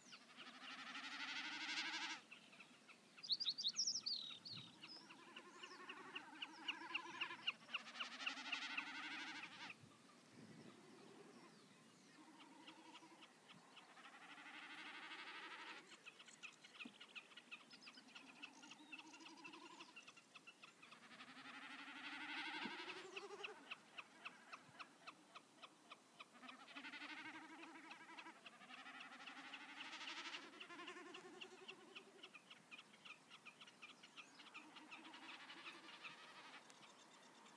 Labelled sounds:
Common Snipe (Gallinago gallinago)